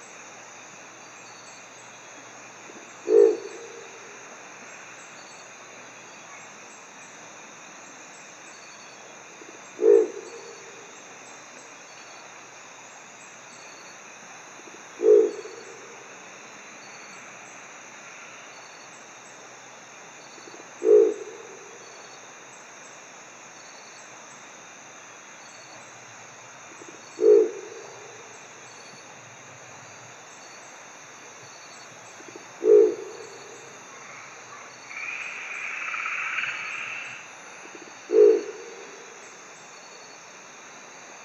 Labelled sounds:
Crested Owl (Lophostrix cristata)
- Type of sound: song